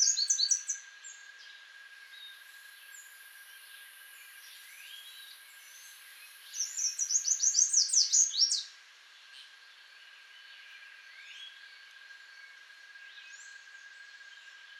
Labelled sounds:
Chestnut-capped Warbler (Basileuterus delattrii)
- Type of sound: song